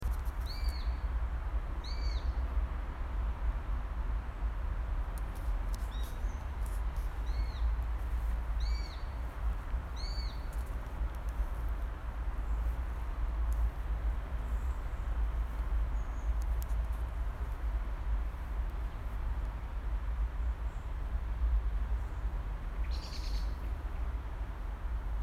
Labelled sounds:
Eurasian Sparrowhawk (Accipiter nisus)
- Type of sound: call
- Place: Prague, Hlavní město Praha, Prague, Czech Republic
- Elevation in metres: 300
- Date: 2017-07-20 08:30
- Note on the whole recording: Kee kee kee sound, probably bird of prey at size of common buzzard, sitting high in small forest